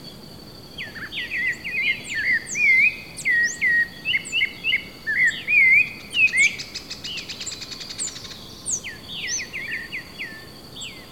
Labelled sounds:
Rufous-bellied Thrush (Turdus rufiventris)
- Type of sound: song